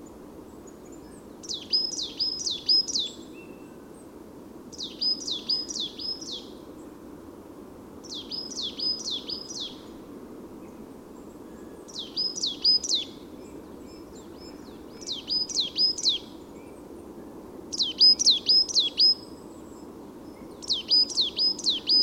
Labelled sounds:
Coal Tit (Periparus ater)
- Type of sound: song